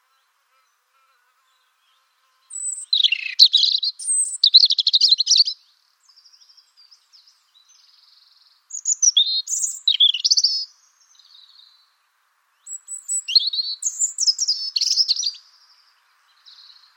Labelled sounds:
European Robin (Erithacus rubecula)
- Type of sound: song